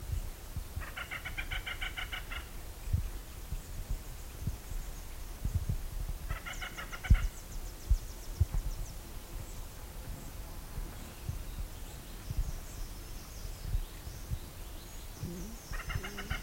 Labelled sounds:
Acorn Woodpecker (Melanerpes formicivorus)
- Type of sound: song
- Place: Soatá, Alto Onzaga, Santander, Colombia
- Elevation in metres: 2500
- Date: 2005-10-04 7:43